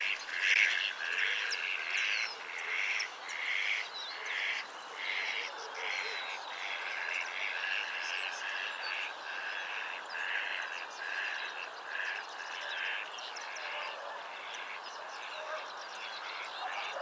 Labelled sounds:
Mexican Duck (Anas diazi)
- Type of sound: call
- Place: Parque Estatal Sierra Morelos, Toluca de Lerdo, Toluca, Estado de México, Mexico
- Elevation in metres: 2700
- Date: 2021-08-19 07:30